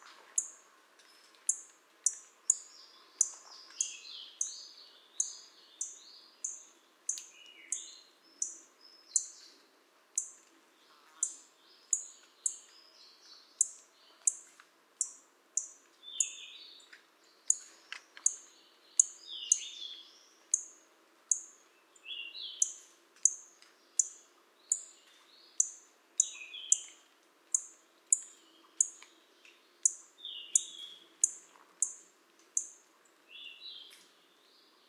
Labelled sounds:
Yellow-throated Bunting (Emberiza elegans)
- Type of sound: call
- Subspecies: elegans
- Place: Khingansky NR, Arkharinsky District, Amur Oblast, Russian Federation
- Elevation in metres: 260
- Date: 2010-06-15 08:30
- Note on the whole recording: Calling in deciduous woodland. Normalised, 8dB NR, 12dB HP 1kHz